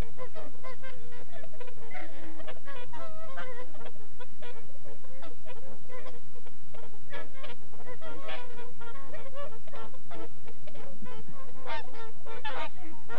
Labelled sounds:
Whooper Swan (Cygnus cygnus)
- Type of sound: nocturnal flight call